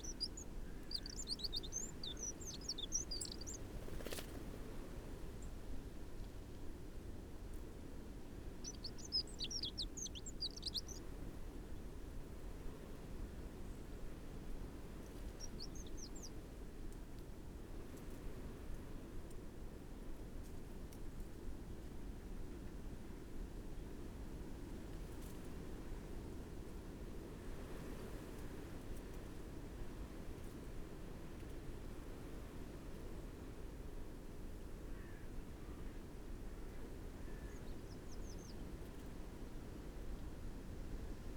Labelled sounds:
Eurasian Wren (Troglodytes troglodytes)
- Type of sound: subsong